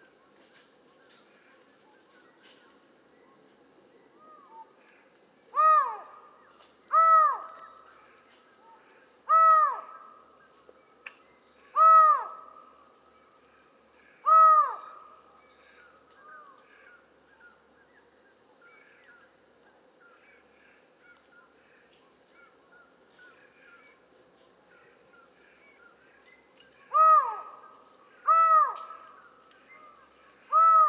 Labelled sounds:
Collared Forest Falcon (Micrastur semitorquatus)
- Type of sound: call